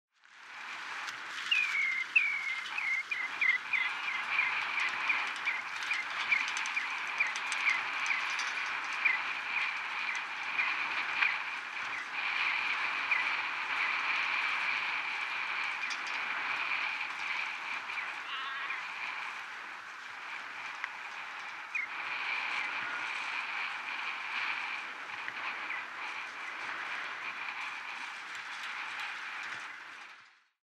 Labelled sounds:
Tawny-throated Dotterel (Oreopholus ruficollis)
- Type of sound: call
- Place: Bahía Inutil, XII Región, Chile
- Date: 2018-12-11 19:00